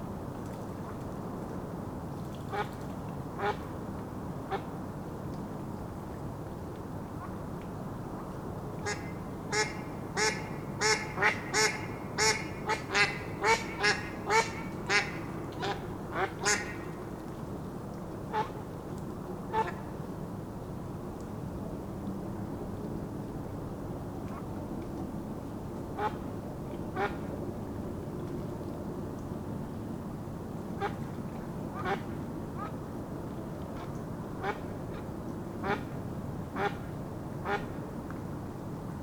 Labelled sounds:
Mallard (Anas platyrhynchos)
- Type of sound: call